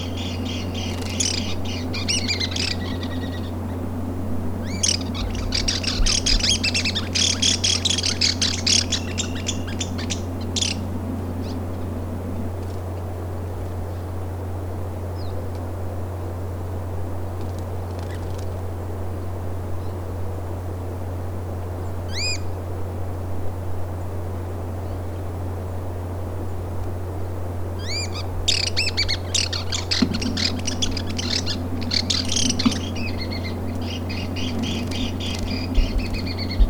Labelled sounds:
Ash-breasted Tit-Tyrant (Anairetes alpinus)
- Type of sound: song
- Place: Bolivia
- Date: 2006-10-08